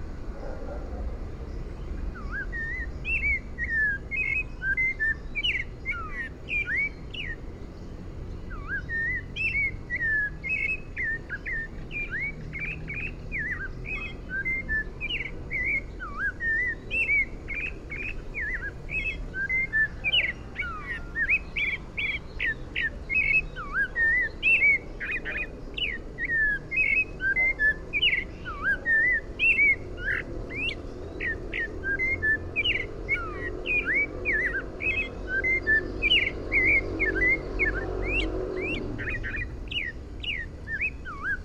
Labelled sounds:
Clay-colored Thrush (Turdus grayi)
- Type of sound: song